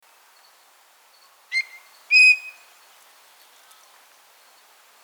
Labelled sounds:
Blue Jay (Cyanocitta cristata)
- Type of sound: call
- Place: Lafayette, Boulder County, Colorado, United States
- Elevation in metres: 1600
- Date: 2018-09-14 10:49
- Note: These are the last two notes in a series of strange notes being given by this Blue Jay